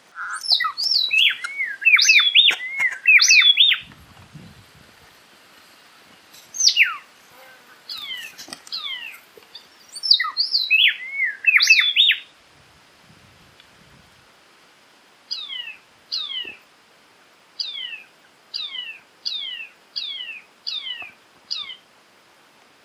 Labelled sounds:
Moustached Wren (Pheugopedius genibarbis)
- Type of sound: song
- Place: Porto Franco, Maranhão Ecopousada Brasil, Brazil
- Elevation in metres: 280
- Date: 2019-07-13 9:40